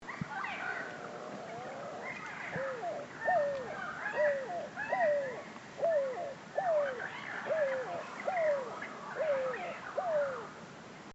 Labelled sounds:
Plain Pigeon (Patagioenas inornata)
- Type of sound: call
- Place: Near Hotel Finca/La Hacienda La Belén, Najasa, Camagüey, Cuba
- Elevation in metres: 90
- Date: 2014-12-25 16:00
- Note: Location on map approximate, but three birds seen perching in group of palm trees near cemetary nearLa Hacienda/Hotel Finca La Belen; in background the same Cuban Crows from recording XC318134 can be heard . They called intermittently, and were visible for ~5 minutes. Filtered to remove some road/wind noise